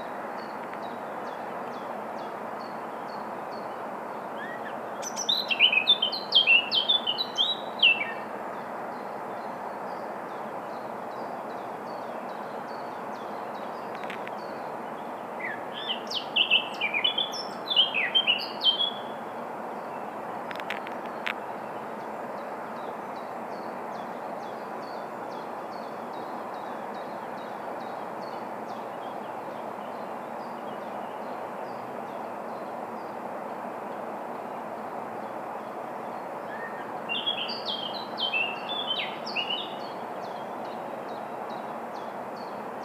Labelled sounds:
Eurasian Blackcap (Sylvia atricapilla)
- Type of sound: song